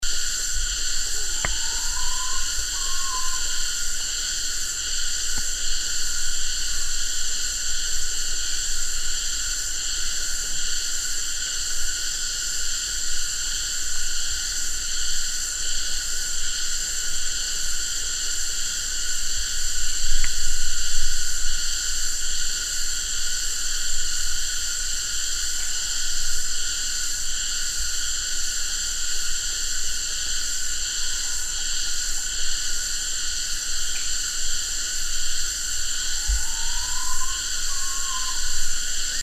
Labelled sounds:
Sulawesi Pitta (Erythropitta celebensis)
- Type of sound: song
- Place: Indonesia Pulau Batudaka, Togian Islands, nr Unauna, Indonesia
- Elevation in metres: 80
- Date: 2011-06-21 11:10